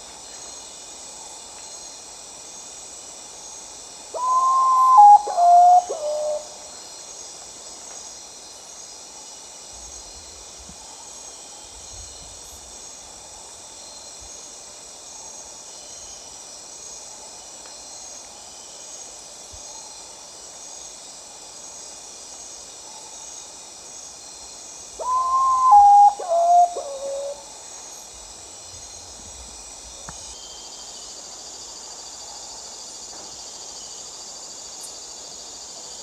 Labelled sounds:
Common Potoo (Nyctibius griseus)
- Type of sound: song